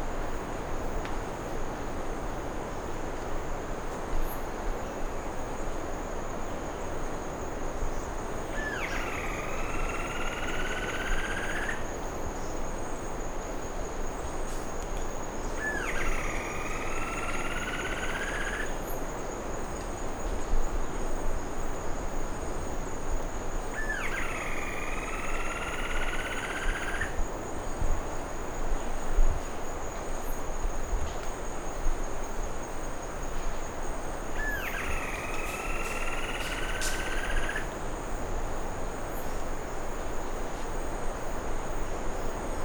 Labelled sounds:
Kofiau Paradise Kingfisher (Tanysiptera ellioti)
- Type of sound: song